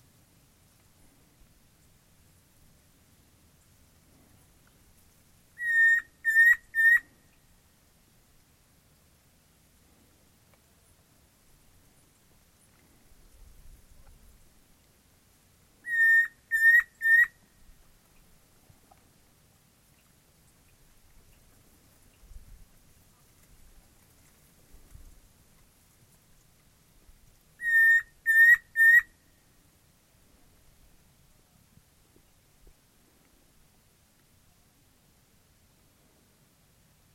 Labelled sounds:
Rufous-faced Antpitta (Grallaria erythrotis)
- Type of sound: song